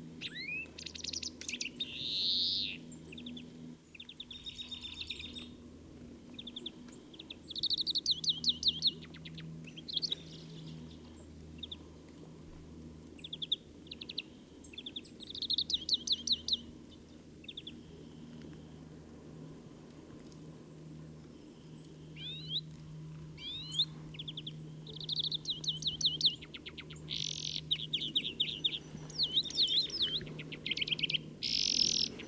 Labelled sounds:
European Greenfinch (Chloris chloris)
- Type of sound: song